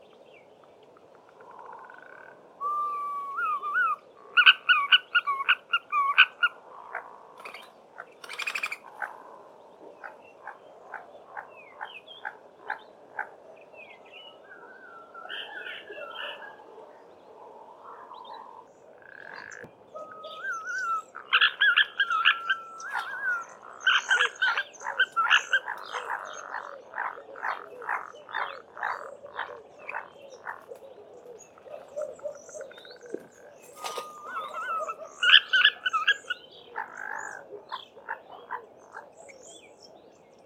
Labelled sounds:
African Green Pigeon (Treron calvus)
- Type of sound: song
- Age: adult
- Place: 12 Willeton Road (near Makhanda), Western District, Eastern Cape, South Africa
- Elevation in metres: 600
- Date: 2022-08-12 15:30
- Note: At least two or three birds calling from a large tree in a suburban garden near a Cat-thorn berry bush where they were feeding off berries. Recorded in mid winter on a warm, calm afternoon